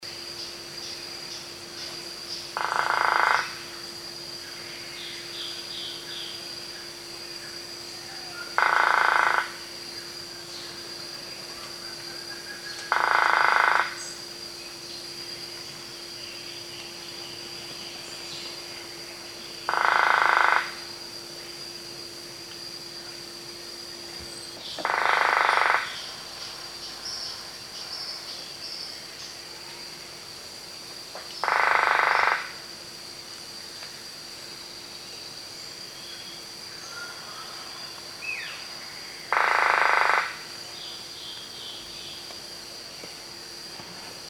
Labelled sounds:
Rufous-breasted Piculet (Picumnus rufiventris)
- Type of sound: drumming
- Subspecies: rufiventris
- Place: Napo: Napo Galeras, Ecuador
- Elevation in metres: 1175
- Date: 2005-04-02 06:45